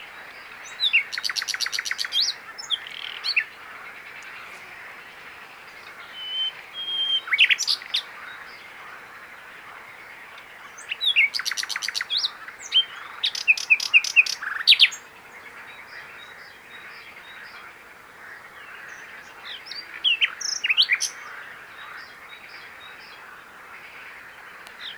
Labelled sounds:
Common Nightingale (Luscinia megarhynchos)
- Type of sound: song
- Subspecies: megarhynchos
- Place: Dombóvár, Dombóvár District, Tolna County, Hungary
- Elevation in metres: 120
- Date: 2012-04-29 17:30